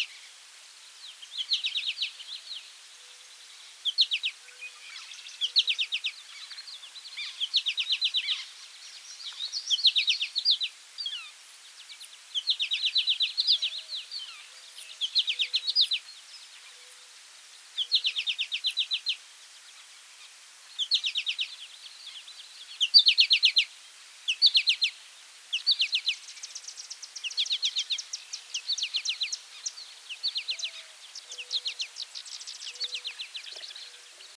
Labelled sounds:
American Goldfinch (Spinus tristis)
- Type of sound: song